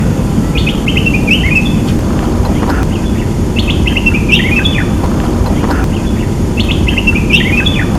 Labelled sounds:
Flame-throated Bulbul (Rubigula gularis)
- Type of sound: song
- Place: Manipal, India
- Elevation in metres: 100
- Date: 2013-04-07 07:00